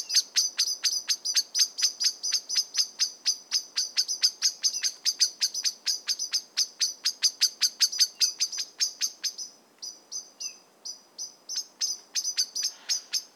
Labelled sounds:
Common Blackbird (Turdus merula)